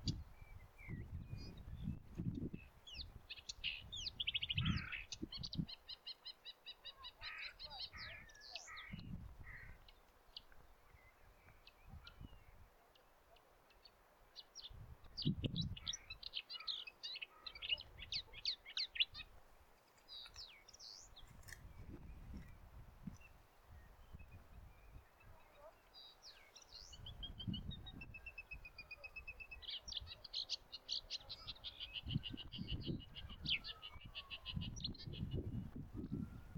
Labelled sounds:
Marsh Warbler (Acrocephalus palustris)
- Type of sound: song